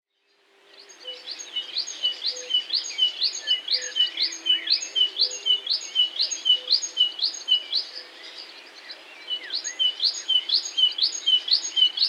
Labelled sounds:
Great Tit (Parus major)
- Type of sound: song
- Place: Sala Municipality, Västmanland County, Sweden
- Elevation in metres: 60
- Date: 2022-06-06 05:00